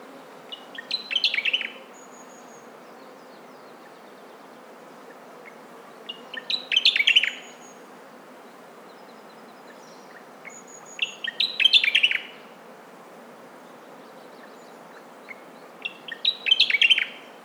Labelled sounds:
Gray's Grasshopper Warbler (Helopsaltes fasciolatus)
- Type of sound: song